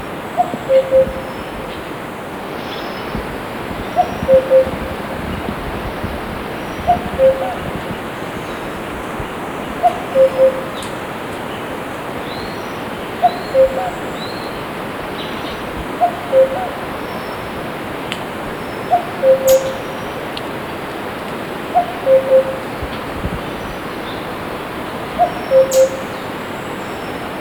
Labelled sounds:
Sunda Cuckoo (Cuculus lepidus)
- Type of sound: song
- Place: Gunung Gede National Park, Java, Indonesia
- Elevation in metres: 1750
- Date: 1996-04-10